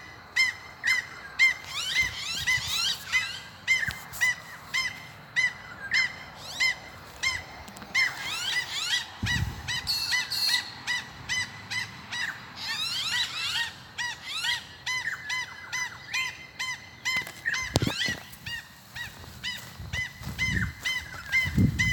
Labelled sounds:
Noisy Friarbird (Philemon corniculatus)
- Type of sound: call